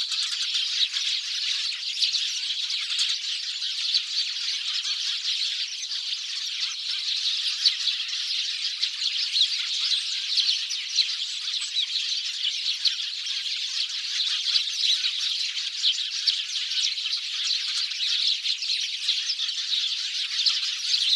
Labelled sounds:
Eurasian Tree Sparrow (Passer montanus)
- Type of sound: song